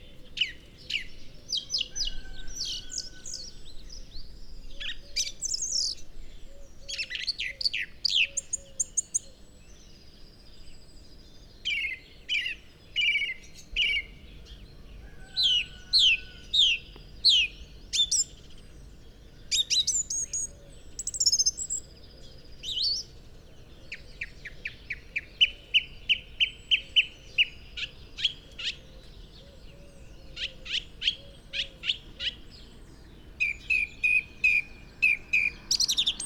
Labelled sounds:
Song Thrush (Turdus philomelos)
- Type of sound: song